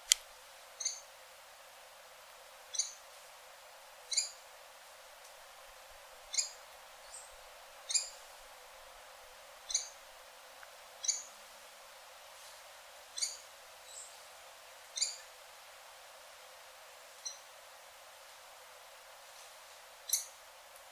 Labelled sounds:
White-bellied Tody-Tyrant (Hemitriccus griseipectus)